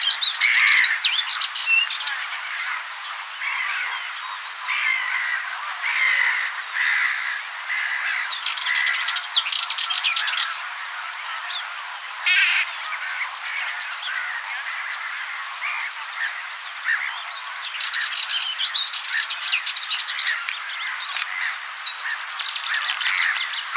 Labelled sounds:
Sardinian Warbler (Curruca melanocephala)
- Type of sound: song
- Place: Malaga, Spain
- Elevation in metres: 30
- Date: 2015-03-31 08:30